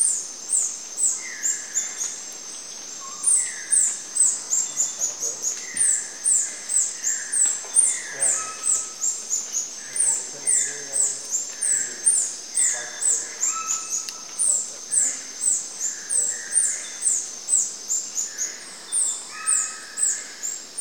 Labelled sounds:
Reddish Hermit (Phaethornis ruber)
- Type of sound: song